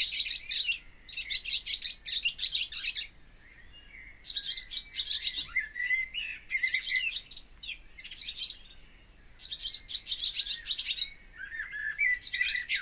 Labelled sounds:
Barn Swallow (Hirundo rustica)
- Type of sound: song